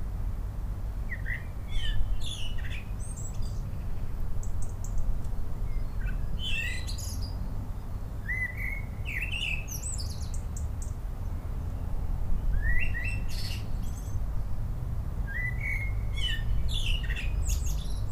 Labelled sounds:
Common Blackbird (Turdus merula)
- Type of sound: song